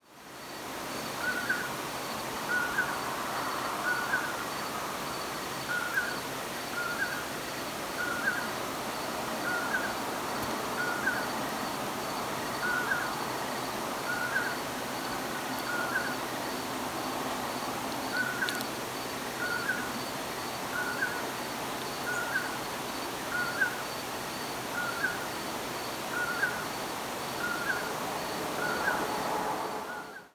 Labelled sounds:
Common Poorwill (Phalaenoptilus nuttallii)
- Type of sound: dawn song
- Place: Lyons, Boulder County, Colorado, United States
- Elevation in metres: 1700
- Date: 2020-08-20 5:30